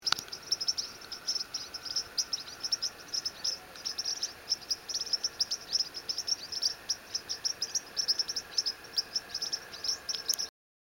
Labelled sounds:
White-crowned Sparrow (Zonotrichia leucophrys)
- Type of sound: call
- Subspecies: gambelii
- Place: Berwyn, Nebraska, United States
- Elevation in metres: 750
- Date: 2010-06-10 19:39
- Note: Several birds calling at dusk